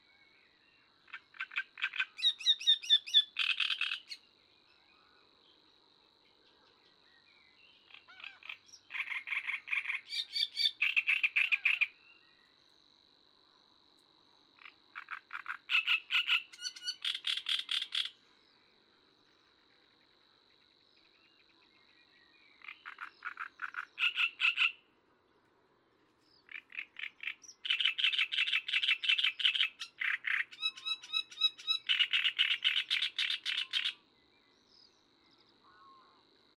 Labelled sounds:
Great Reed Warbler (Acrocephalus arundinaceus)
- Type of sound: song